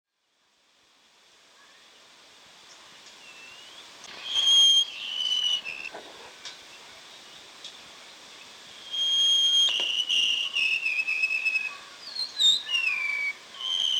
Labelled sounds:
Black Shama (Copsychus cebuensis)
- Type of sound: song
- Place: Cebu, Philippines